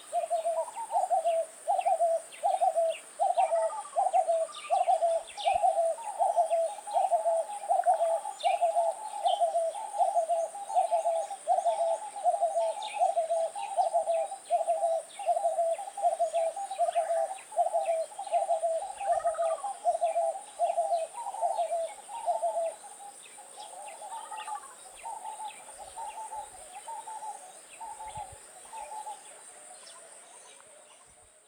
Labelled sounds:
Vinaceous Dove (Streptopelia vinacea)
- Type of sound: song